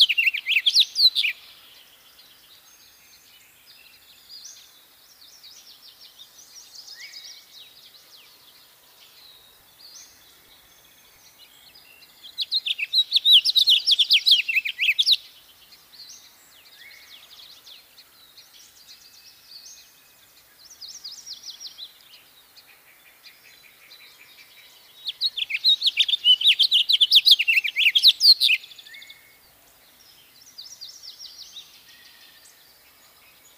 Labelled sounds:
House Finch (Haemorhous mexicanus)
- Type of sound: song